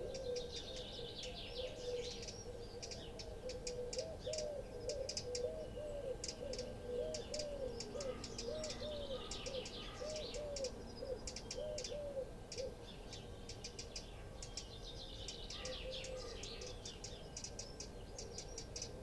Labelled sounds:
Eurasian Wren (Troglodytes troglodytes)